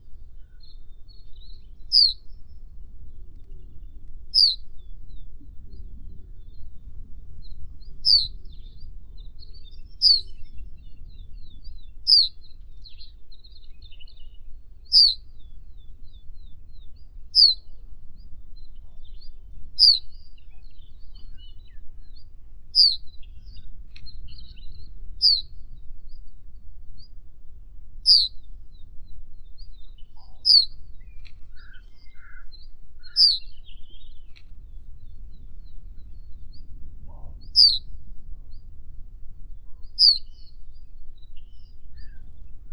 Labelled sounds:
Pine Bunting (Emberiza leucocephalos)
- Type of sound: call
- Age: adult
- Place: Bogdain Khid, Bayanzu'rx, Ulaanbaatar, Mongolia
- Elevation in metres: 1700
- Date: 2023-05-22 05:46